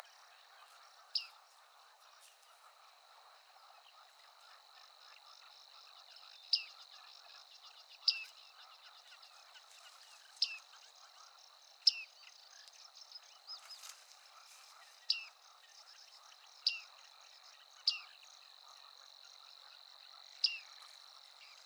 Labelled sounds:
Bearded Reedling (Panurus biarmicus)
- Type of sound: call
- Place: Prairies du Hode SW - route de l'estuaire (near Saint-Vigor-d'Ymonville), Seine-Maritime, Normandy, France
- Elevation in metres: 0
- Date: 2024-04-12 19:07